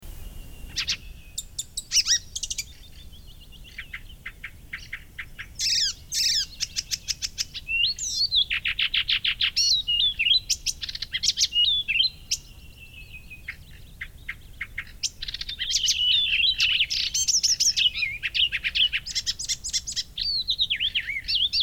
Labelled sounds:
Icterine Warbler (Hippolais icterina)
- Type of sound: song
- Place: Åre Municipality, Jämtlands län, Sweden
- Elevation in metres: 550
- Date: 2021-06-01 09:00